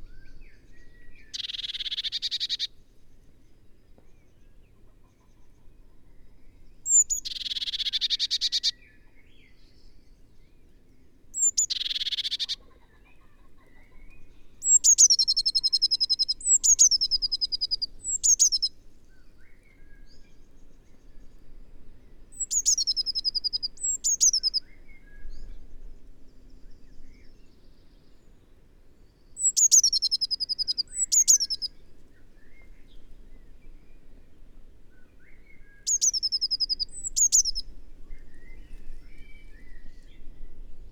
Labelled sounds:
Eurasian Blue Tit (Cyanistes caeruleus)
- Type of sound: call